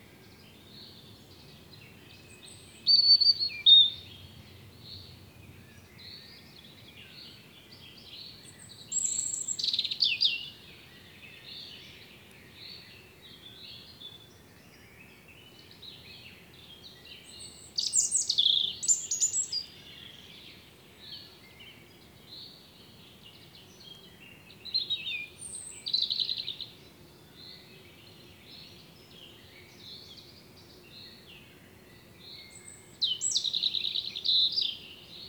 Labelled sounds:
European Robin (Erithacus rubecula)
- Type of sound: song